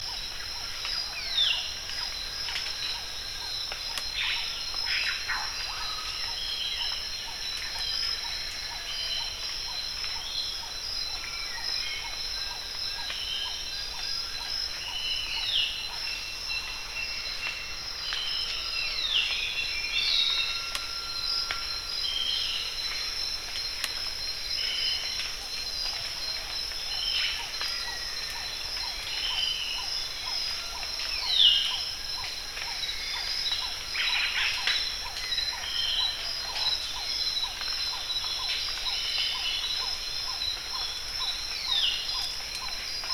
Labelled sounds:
Band-tailed Manakin (Pipra fasciicauda)
- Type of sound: song, song at lek
- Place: Rio Cristalino Jungle Lodge, Mato Grosso, Brazil
- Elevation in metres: 200
- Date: 2005-07-22 07:00